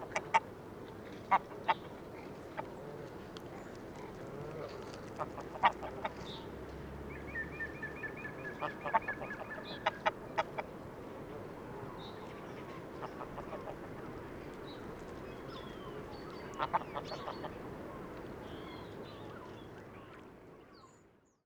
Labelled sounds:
Greylag Goose (Anser anser)
- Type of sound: call